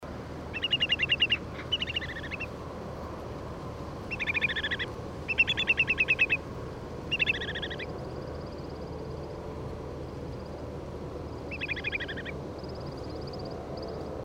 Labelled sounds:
Eurasian Whimbrel (Numenius phaeopus)
- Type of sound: flight call
- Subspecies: variegatus
- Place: Yangkou, Rudong, China
- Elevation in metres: 0
- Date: 2015-05-08 10:00